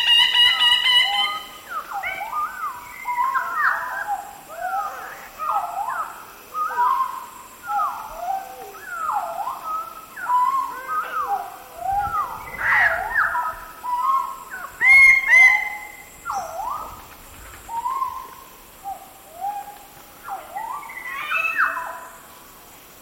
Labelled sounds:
Lesser Bird-of-paradise (Paradisaea minor)
- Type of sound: song